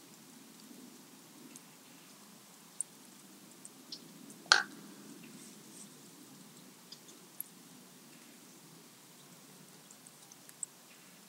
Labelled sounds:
Northern Raven (Corvus corax)
- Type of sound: call